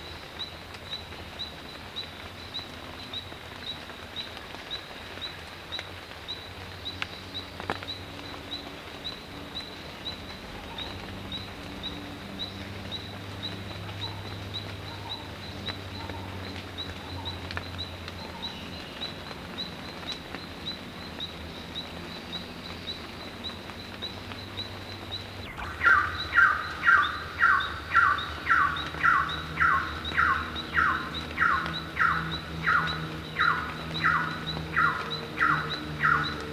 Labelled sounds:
Chestnut Wood Quail (Odontophorus hyperythrus)
- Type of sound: song